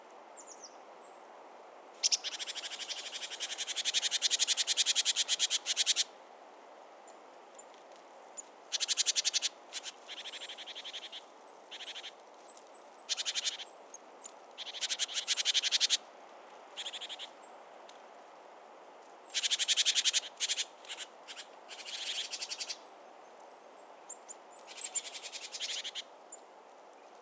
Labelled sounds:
Great Tit (Parus major)
- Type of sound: call
- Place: Umeå stad, Västerbottens län, Sweden
- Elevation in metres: 10
- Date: 2017-11-03 08:00